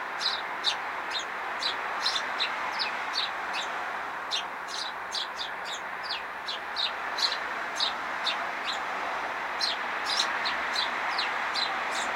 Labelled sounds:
House Sparrow (Passer domesticus)
- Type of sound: call